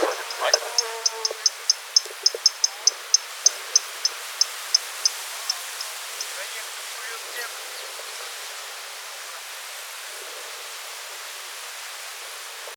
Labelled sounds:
Pallas's Grasshopper Warbler (Helopsaltes certhiola)
- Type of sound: alarm call
- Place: Melkhiit Nuur, Khalkhgol, Dornod, Mongolia
- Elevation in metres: 850
- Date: 2019-07-19 11:00